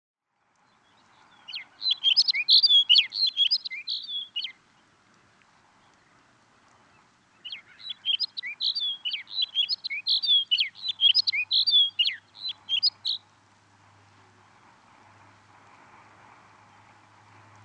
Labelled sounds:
Snow Bunting (Plectrophenax nivalis)
- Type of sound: song
- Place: Gaswell Road, Barrow, North Slope Borough, Alaska, United States
- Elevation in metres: 0
- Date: 2016-06-12 09:00